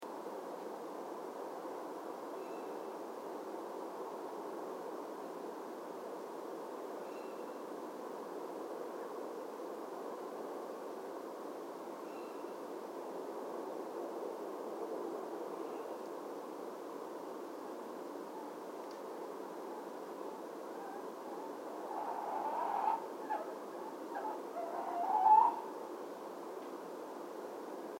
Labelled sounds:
Tawny Owl (Strix aluco)
- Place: Great Britain (near Hexham), Northumberland, England, United Kingdom
- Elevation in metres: 150
- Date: 2021-09-17 02:30
- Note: Nocmig recording in garden. High pass filter 500 Hz. Starts with female Tawny Owl I think in the distance and then much closer another call. I am thinking either an unusual male Tawny Owl call - or a Barn Owl. Or maybe something else?